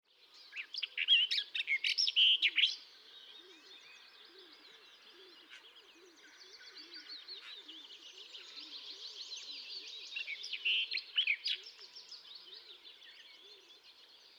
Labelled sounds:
Barred Warbler (Curruca nisoria)
- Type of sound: call, song
- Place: Stora Karlsö, Gotland, Sweden
- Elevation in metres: 30
- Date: 2019-06-05 06:18